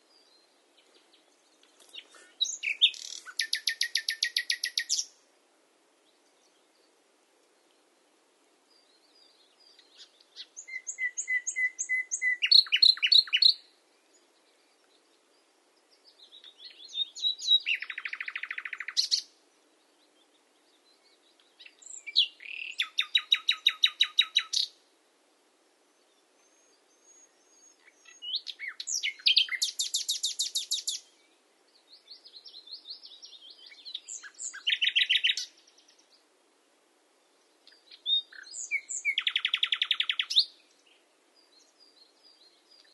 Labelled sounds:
Common Nightingale (Luscinia megarhynchos)
- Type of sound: song